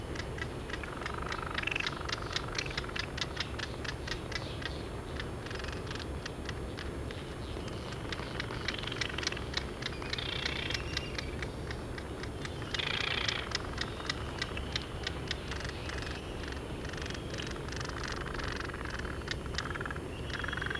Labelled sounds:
Black Noddy (Anous minutus)
- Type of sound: call
- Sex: female, male
- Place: Sand Island, Midway Atoll, United States
- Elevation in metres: 10
- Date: 1997-12-25
- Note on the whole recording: Black noddy soundscape ... unfiltered ... parabolic